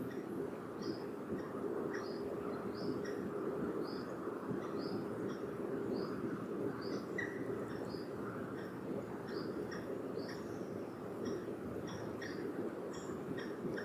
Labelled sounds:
Grey-headed Woodpecker (Picus canus)